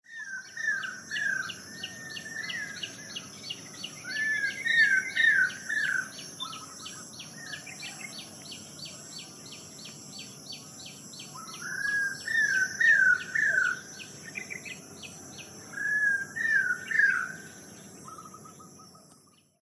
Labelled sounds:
Stork-billed Kingfisher (Pelargopsis capensis)
- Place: Kuala Selangor, Selangor, Malaysia
- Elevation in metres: 10
- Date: 2019-06-19 08:30